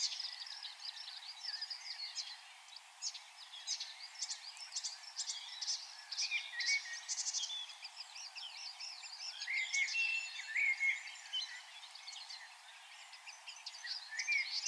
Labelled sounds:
Common Blackbird (Turdus merula)
- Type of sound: song